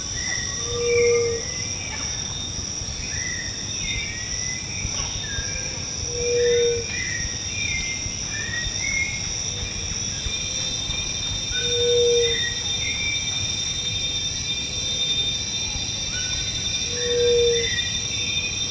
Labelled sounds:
Grey-fronted Dove (Leptotila rufaxilla)
- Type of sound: call
- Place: Cocha Cashu Biological Station, Manu National Park, Peru
- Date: 2001-09-21
- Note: four calls. Habitat: Evergreen lowland forest, Flood plain forest. Ref: CC9A007